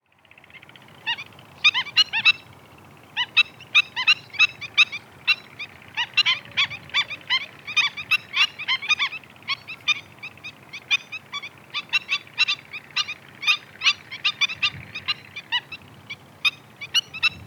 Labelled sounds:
Black-winged Stilt (Himantopus himantopus)
- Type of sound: alarm call, flight call
- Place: Salinas da Ribeira do Almargem, Tavira, Faro, Portugal
- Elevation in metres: 0
- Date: 2021-08-05 09:46